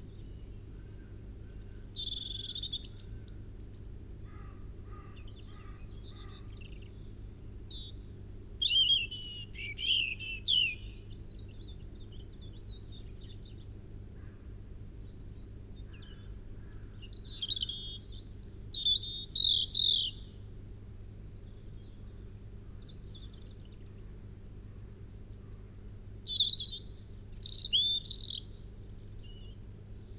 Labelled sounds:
European Robin (Erithacus rubecula)
- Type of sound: song